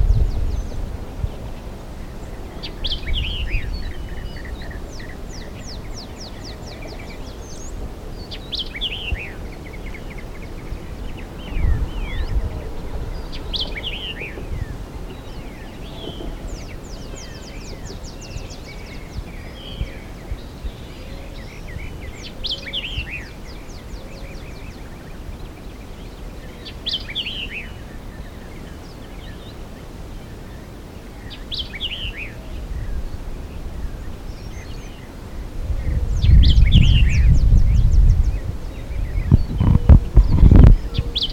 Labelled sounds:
White-eyed Vireo (Vireo griseus)
- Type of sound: song